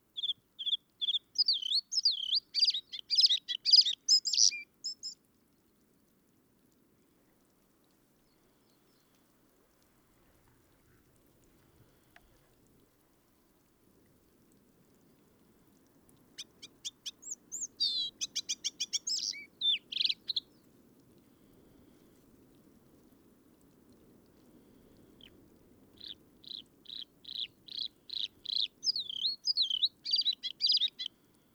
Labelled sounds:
Bluethroat (Luscinia svecica)